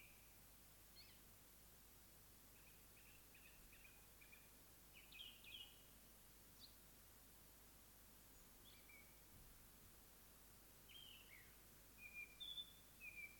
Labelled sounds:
Song Thrush (Turdus philomelos)
- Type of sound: song